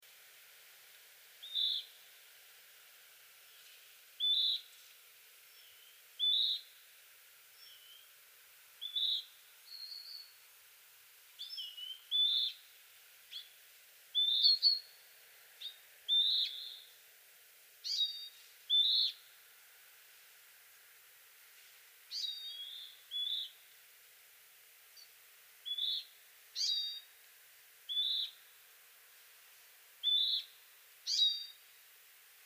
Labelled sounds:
Western Wood Pewee (Contopus sordidulus)
- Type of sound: call
- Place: Road 42D, Chiricahua Mountains, Arizona, United States
- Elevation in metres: 2400
- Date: 2012-08-11 11:59